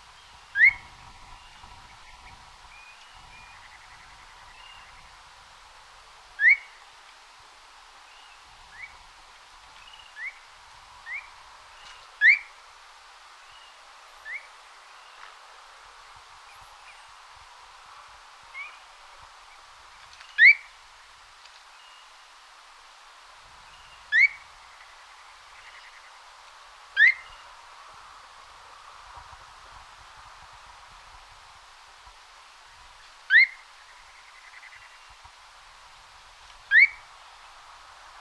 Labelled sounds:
Phainopepla (Phainopepla nitens)
- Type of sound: call